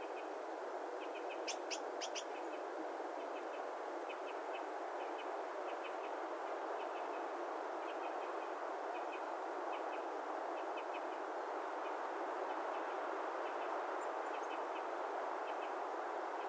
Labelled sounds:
Red Crossbill (Loxia curvirostra)
- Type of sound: call